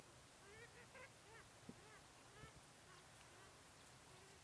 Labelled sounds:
Western Swamphen (Porphyrio porphyrio)
- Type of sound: call
- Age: adult
- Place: Saintes-Maries-de-la-Mer, Bouches-du-Rhône, Provence-Alpes-Côte d'Azur, France
- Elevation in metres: 0
- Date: 2020-10-18 18:25
- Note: Many different individuals at this place, i heard a lot of interaction and probable social calls